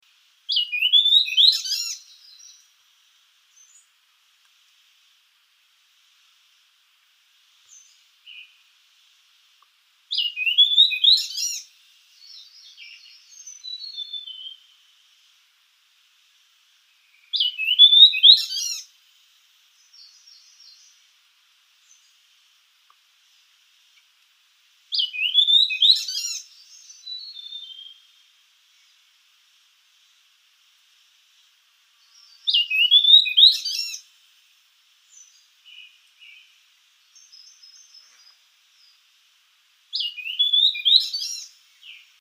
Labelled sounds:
Mountain Fulvetta (Alcippe peracensis)
- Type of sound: song
- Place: Bach Ma National Park, Vietnam
- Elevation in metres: 1000
- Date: 2010-03-15